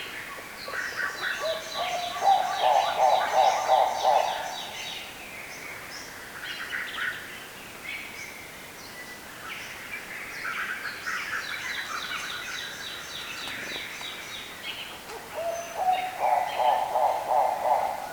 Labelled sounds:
Livingstone's Turaco (Tauraco livingstonii)
- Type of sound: song
- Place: Suni camp, Chita Forest, southern Udzungwa Scarp, Tanzania
- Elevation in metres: 1502
- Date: 2019-07-14 06:53